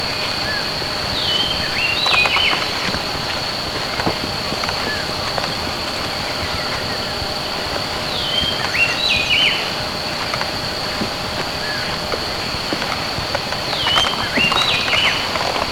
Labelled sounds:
Spot-breasted Wren (Pheugopedius maculipectus)
- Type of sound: song
- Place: Tamaulipas, Rancho del Cielo, Mexico
- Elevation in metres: 1280
- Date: 1983-06-05